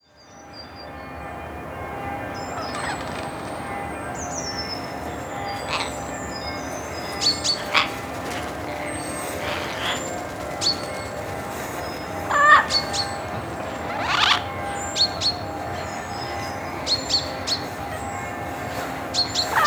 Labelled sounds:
Yellow-headed Amazon (Amazona oratrix)
- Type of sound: call
- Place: Stuttgart, Baden-Württemberg, Germany
- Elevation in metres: 220
- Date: 2018-11-25 09:10
- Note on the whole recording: 8 Yellow-headed Amazons perched on a tree. Again the two young (2 cy) pairs, playfully squabbling every now and then. No more Pepe & Lola, instead Bonny & Clyde. Not exact location. High-pass filter 75 Hz 48 dB, amplified 31 dB. Cut 1 of 3. Guide: Bianca Hahn. "Swabian" Yellow-headed Amazon (Amazona oratrix) in Stuttgart / Germany